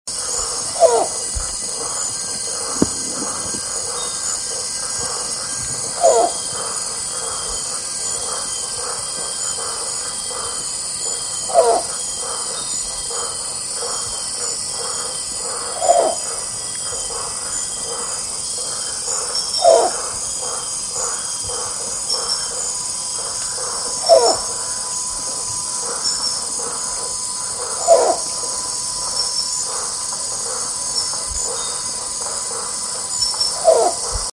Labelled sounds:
Zigzag Heron (Zebrilus undulatus)
- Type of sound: song
- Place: Cristalino Jungle Lodge, MT, Brazil
- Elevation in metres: 325
- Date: 2006-09-10 18:00